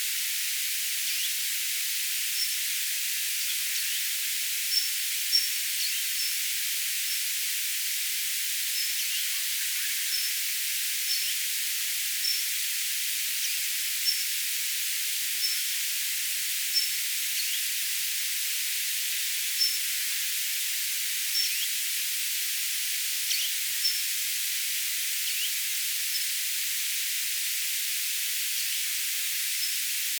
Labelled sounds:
Daurian Redstart (Phoenicurus auroreus)
- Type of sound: call